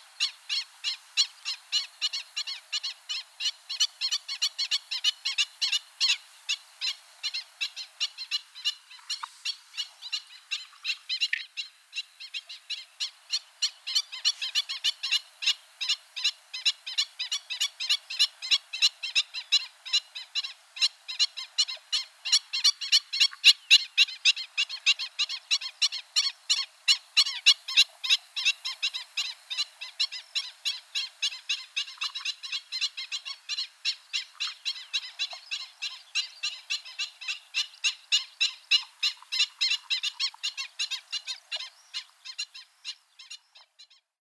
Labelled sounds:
Black-winged Stilt (Himantopus himantopus)
- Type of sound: alarm call